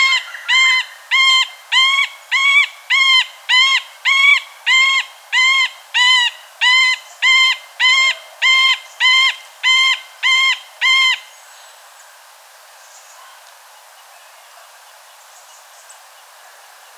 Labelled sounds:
Middle Spotted Woodpecker (Dendrocoptes medius)
- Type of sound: song